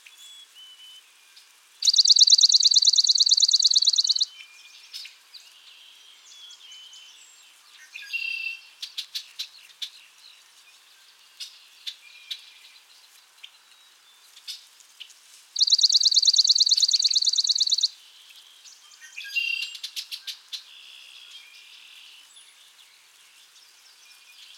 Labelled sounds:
Swamp Sparrow (Melospiza georgiana)
- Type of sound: song